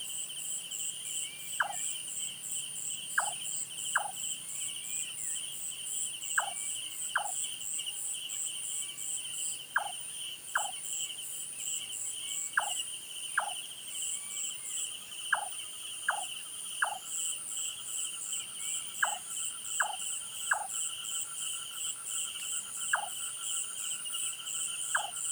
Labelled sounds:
Large-tailed Nightjar (Caprimulgus macrurus)
- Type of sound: song